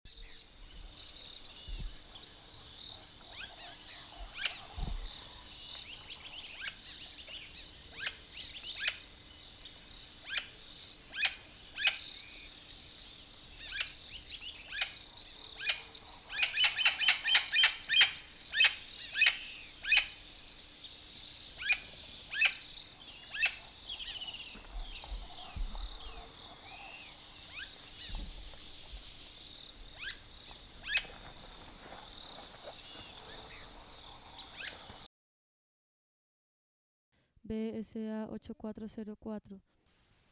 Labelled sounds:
Colombian Chachalaca (Ortalis columbiana)
- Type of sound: call
- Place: Vereda Los Bohíos, Hacienda Tintiná, Cuenca río Tapias, Guadual y borde de cañada, Colombia
- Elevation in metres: 830
- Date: 2002-03-03